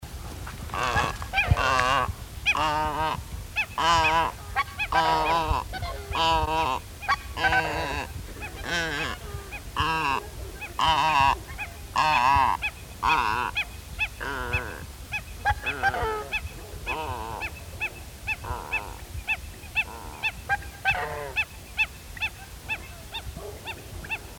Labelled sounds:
Great Egret (Ardea alba)
- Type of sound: flight call
- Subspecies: egretta
- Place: Salta: La Lagunilla, Argentina
- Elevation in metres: 1250
- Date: 2017-03-12 15:50
- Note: Single flushed bird in flight over lake